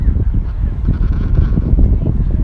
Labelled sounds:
Tundra Bean Goose (Anser serrirostris)
- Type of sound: call
- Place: Apollo Community Regional Park (near Lancaster), Los Angeles County, California, United States
- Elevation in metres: 700
- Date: 2023-05-28 11:00